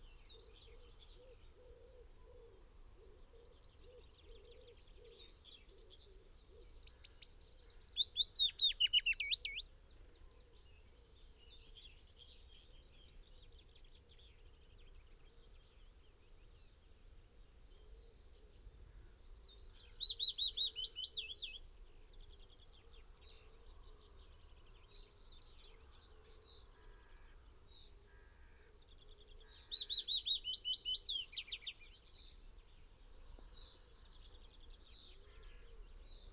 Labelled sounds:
Willow Warbler (Phylloscopus trochilus)
- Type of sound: song